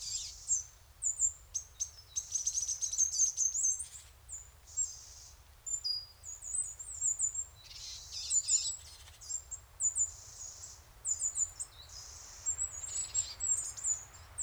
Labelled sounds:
Coal Tit (Periparus ater)